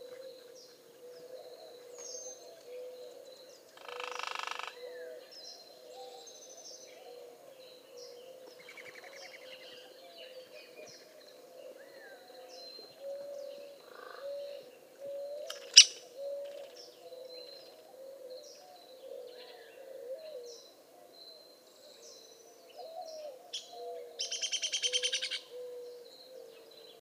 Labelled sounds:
Ladder-backed Woodpecker (Dryobates scalaris)